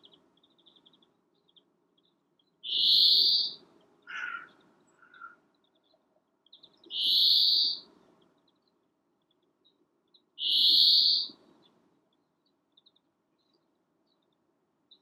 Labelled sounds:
European Greenfinch (Chloris chloris)
- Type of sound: song